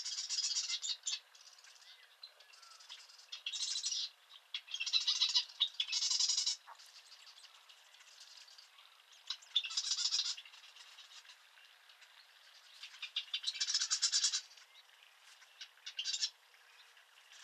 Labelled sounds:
Marsh Wren (Cistothorus palustris)
- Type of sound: song